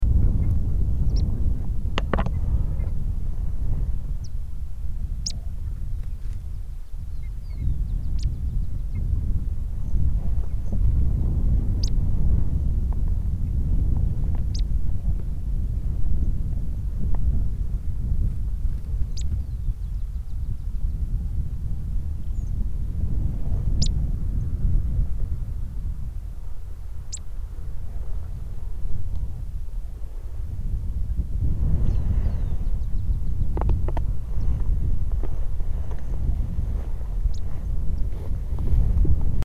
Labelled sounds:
Buff-winged Cinclodes (Cinclodes fuscus)
- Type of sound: alarm call
- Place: Reserva 25 de Mayo (El Calafate), Santa Cruz, Argentina
- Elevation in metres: 800
- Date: 2016-12-11 00:00